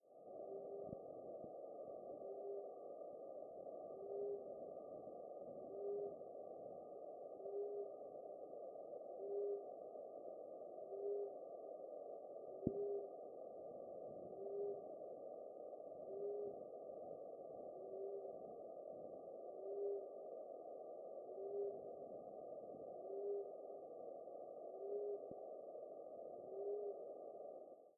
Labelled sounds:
Common Emerald Dove (Chalcophaps indica)
- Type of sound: call
- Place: Pudussery Central, Palakkad, Kerala, India
- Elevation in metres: 150
- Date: 2018-07-11 11:30